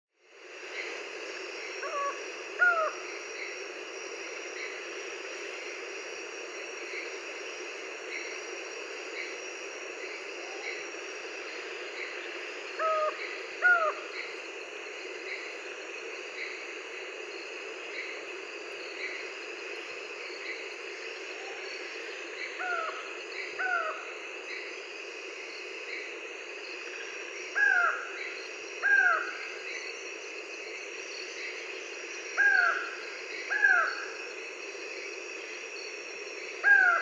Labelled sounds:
Lined Forest Falcon (Micrastur gilvicollis)
- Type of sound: song
- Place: Brownsberg, Brokopondo, Suriname
- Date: 2014-03-19 18:30